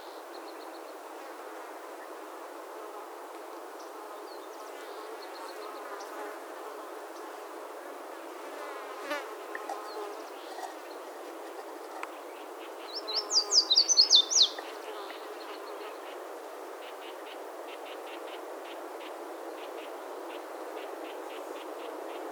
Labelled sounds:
Red-faced Warbler (Cardellina rubrifrons)
- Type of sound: song